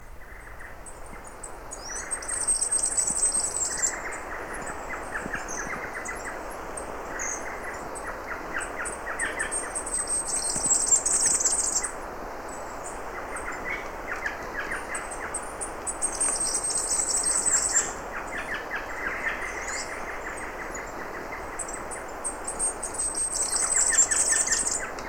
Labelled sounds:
Masked Flowerpiercer (Diglossa cyanea)
- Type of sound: song
- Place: Páramo del Zumbador, Tachira, Venezuela
- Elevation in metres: 2500
- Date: 1996-12-19 06:00
- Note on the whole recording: ID certainty 100%. (Archiv. tape 49 side A track 21 seq. B)